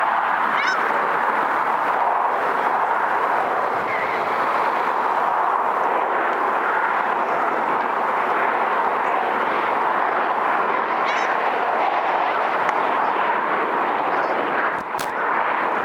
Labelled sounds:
Mediterranean Gull (Ichthyaetus melanocephalus)
- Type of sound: call
- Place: Lough Aderra, County Cork, Ireland
- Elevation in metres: 10
- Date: 2018-02-27 15:00
- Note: Calls given from a mixed flock of Mediterranean and Black-headed Gulls. High pass filter used to compensate for constant background traffic noise